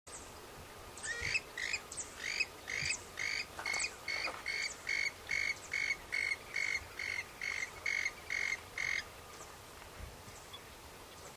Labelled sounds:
Western Swamphen (Porphyrio porphyrio)
- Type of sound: call
- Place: dehesa de abajo, puebla del río, sevilla, andalucía, Spain
- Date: 2015-05-17
- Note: En este lugar se realizan actividades de caza y ganadería a la par que es utilizado como lugar de esparcimiento por los autóptonos. Además es un espacio valioso para la fauna y allí se encuentra la mayor colonia de cigueña blanca sobre acebuche. El hábitat consta de un gran pinar, un bosque adehesado de acebuches, un erial y un sistema dulceacuícola compuesto por el arroyo Majaberraque y la laguna donde desemboca